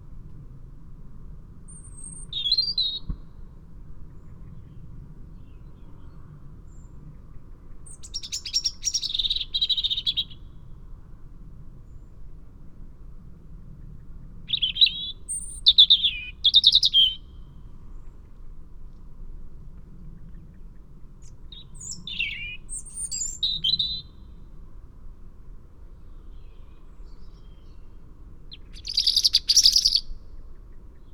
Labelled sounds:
European Robin (Erithacus rubecula)
- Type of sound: song